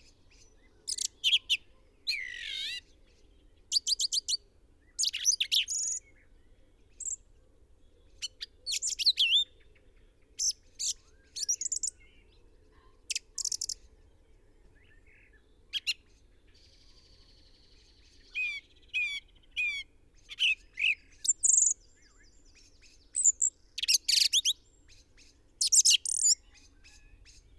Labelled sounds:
Song Thrush (Turdus philomelos)
- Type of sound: song